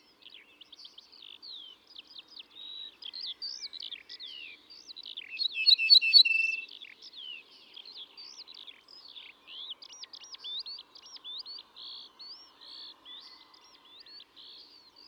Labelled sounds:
Ortolan Bunting (Emberiza hortulana)
- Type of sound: song